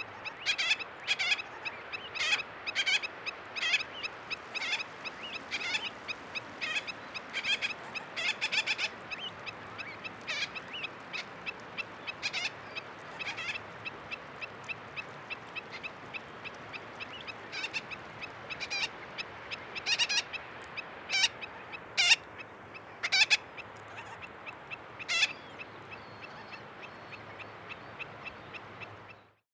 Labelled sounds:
Gull-billed Tern (Gelochelidon nilotica)
- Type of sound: flight call